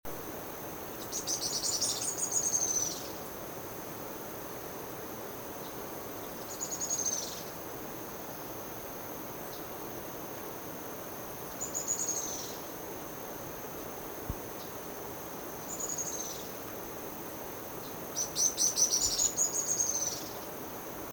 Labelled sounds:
Pallid Spinetail (Cranioleuca pallida)
- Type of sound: song
- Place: Rio de Janeiro; Itatiaia National Park, Brazil
- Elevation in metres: 1400
- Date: 2013-03-22 10:00